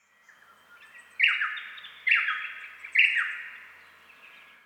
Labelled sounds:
White-eared Honeyeater (Nesoptilotis leucotis)
- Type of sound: song
- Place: Wog Wog, New South Wales, Australia
- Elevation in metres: 700
- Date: 2014-10-10 08:00